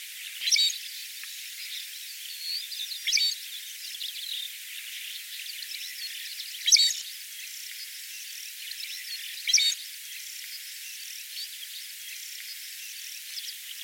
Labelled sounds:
Iberian Grey Shrike (Lanius meridionalis)
- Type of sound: song
- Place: Tierra de Trujillo (near Trujillo), Cáceres, Extremadura, Spain
- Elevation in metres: 380
- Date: 2015-04-27 07:30